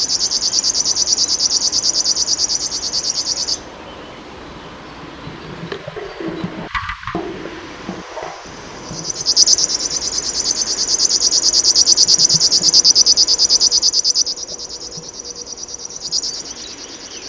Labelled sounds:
River Warbler (Locustella fluviatilis)
- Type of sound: song